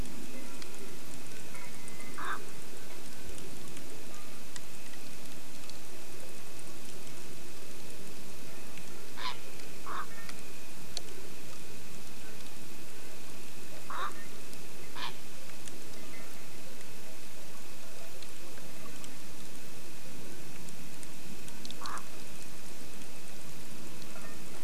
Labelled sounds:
Little Egret (Egretta garzetta)
- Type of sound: nocturnal flight call
- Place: Sare, Pyrénées-Atlantiques, Nouvelle-Aquitaine, France
- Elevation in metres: 440
- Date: 2022-09-15 20:56
- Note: Projet Vol de nuit - LPO